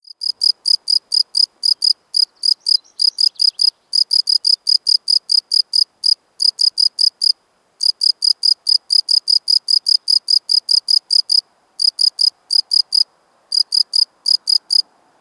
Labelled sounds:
Field Cricket (Gryllus campestris)
- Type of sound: calling song
- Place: Le Malzieu-Forain, Lozère, Languedoc-Roussillon Midi-Pyrénées, France
- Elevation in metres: 1200
- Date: 2016-06-24 18:25